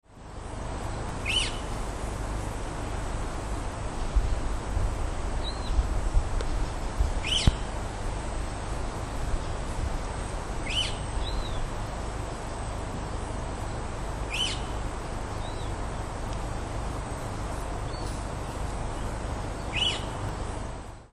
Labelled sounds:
Micronesian Starling (Aplonis opaca)
- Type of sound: call
- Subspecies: aenea
- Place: Micronesia Saipan, Northern Mariana Islands, Micronesia
- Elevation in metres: 220